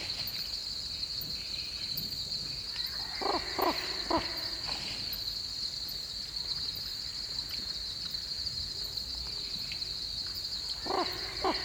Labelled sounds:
Raja Shelduck (Radjah radjah)
- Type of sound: call